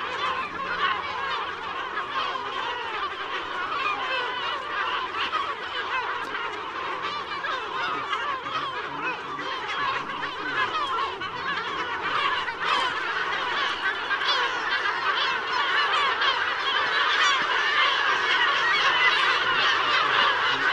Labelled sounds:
Yellow-legged Gull (Larus michahellis)
- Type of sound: call